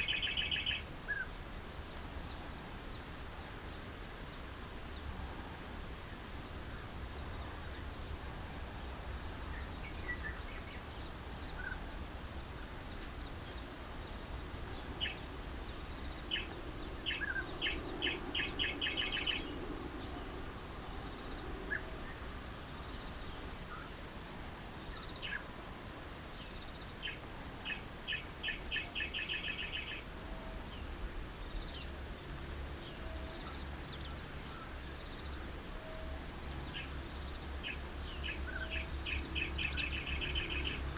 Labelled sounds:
Little Rush Warbler (Bradypterus baboecala)
- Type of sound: song